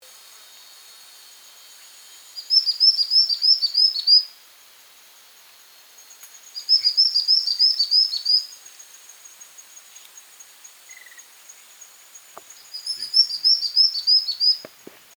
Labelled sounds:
White-bibbed Antbird (Myrmoderus loricatus)
- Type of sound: song
- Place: Reserva Ecológica de Guapi Açu (REGUA), RJ, Brazil
- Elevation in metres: 30
- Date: 2017-10-17 12:00
- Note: About 20ft away in tangle of vine and shrubs within mid-successional Atlantic rain forest